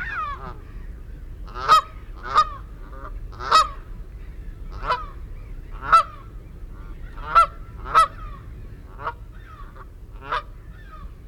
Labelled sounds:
Canada Goose (Branta canadensis)
- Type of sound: call